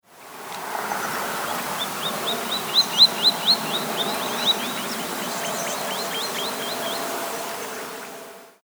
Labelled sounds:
Spotted Sandpiper (Actitis macularius)
- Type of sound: Interaction with another individual
- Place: Moraga, Contra Costa County, California, United States
- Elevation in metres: 140
- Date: 2023-12-22 14:30
- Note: One Spotted Sandpiper aggressively chasing another Spotted Sandpiper. Mud flats on reservoir. High pass filter and amplified